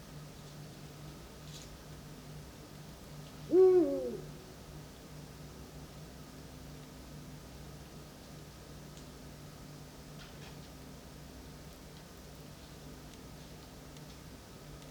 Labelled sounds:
Eurasian Eagle-Owl (Bubo bubo)
- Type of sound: song